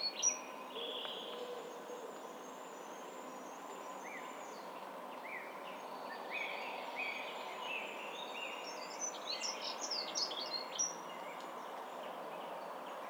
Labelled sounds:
Dunnock (Prunella modularis)
- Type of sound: song